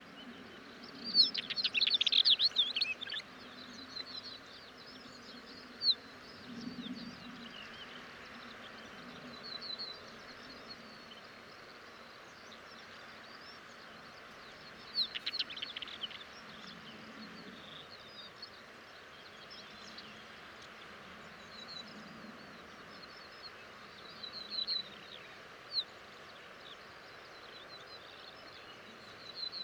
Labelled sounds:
Northern Wheatear (Oenanthe oenanthe)
- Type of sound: call, song
- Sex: male
- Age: adult
- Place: El Barco de Ávila - Piedrahíta (Alto Tormes y Valle del Corneja) (near Guisando), Ávila, Castile and León, Spain
- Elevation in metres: 1900
- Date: 2022-05-23 16:00
- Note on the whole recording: Bird perched on a stone. Habitat: mountain meadows 1900 m. Background: sound of water of garganta de Prado Puerto